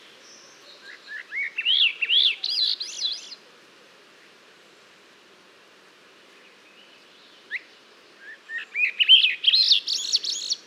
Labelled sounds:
Swainson's Thrush (Catharus ustulatus)
- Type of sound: call, song
- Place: Campbell Valley Regional Park, British Columbia, Canada
- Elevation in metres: 80
- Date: 2019-06-30 14:00